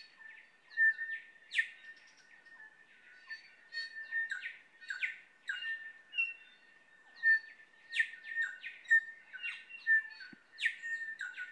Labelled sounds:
New Zealand Bellbird (Anthornis melanura)
- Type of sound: song